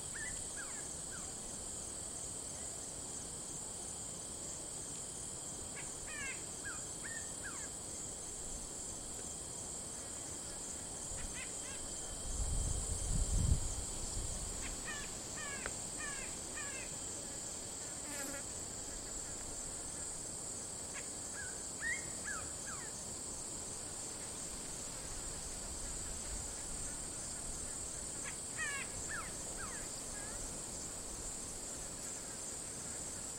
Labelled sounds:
Yellow-bellied Greenbul (Chlorocichla flaviventris)
- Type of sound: song